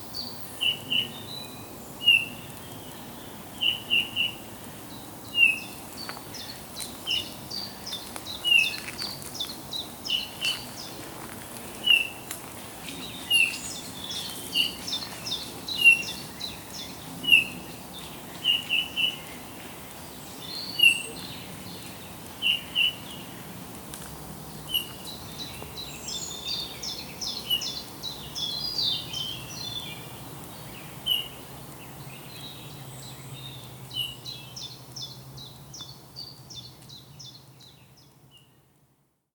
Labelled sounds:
Eurasian Bullfinch (Pyrrhula pyrrhula)